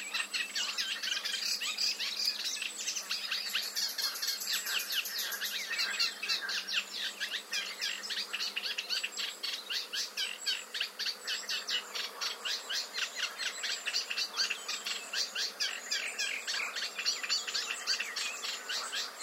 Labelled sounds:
Eurasian Reed Warbler (Acrocephalus scirpaceus)
- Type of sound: song